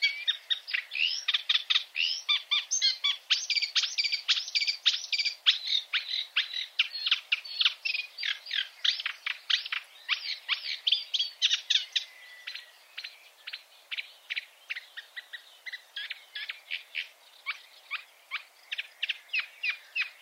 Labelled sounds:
Eurasian Reed Warbler (Acrocephalus scirpaceus)
- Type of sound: song